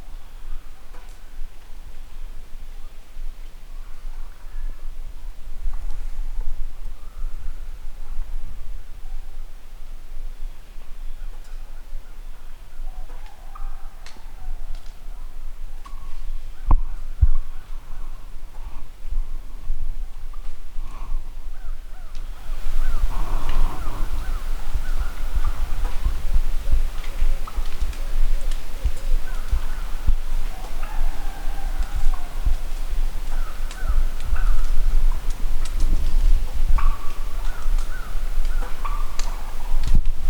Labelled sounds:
Wild Turkey (Meleagris gallopavo)
- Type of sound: call